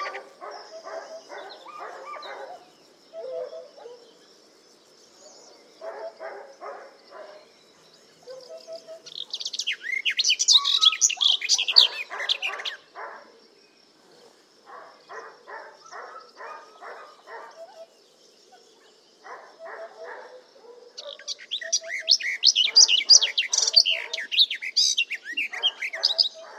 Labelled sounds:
Garden Warbler (Sylvia borin)
- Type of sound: song